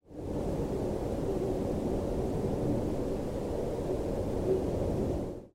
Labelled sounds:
Ural Owl (Strix uralensis)
- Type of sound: song
- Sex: male
- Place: Uppland, Sweden
- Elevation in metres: 30
- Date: 2022-04-11 03:57
- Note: Coniferous tree plantations and clearcuts with areas of old growth forests